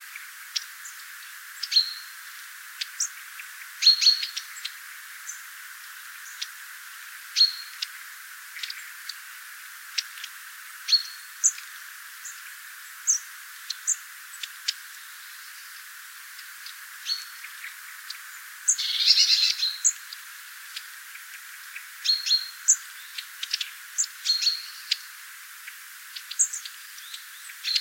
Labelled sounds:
Long-tailed Tit (Aegithalos caudatus)
- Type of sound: call
- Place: Augsburg, Lech km 47, 0--km 50, 4, Germany
- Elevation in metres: 500
- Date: 2014-01-16 09:30
- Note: in mixed forest, at path of riverside "Lech" -- a flock of Long-tailed Tit moves above this path in trees and bushes